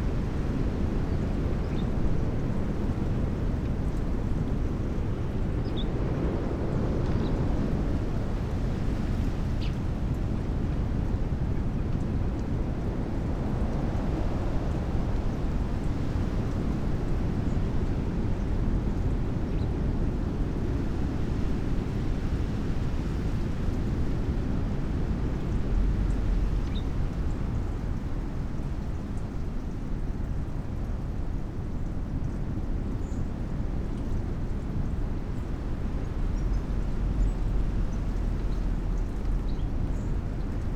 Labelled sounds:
Eurasian Tree Sparrow (Passer montanus)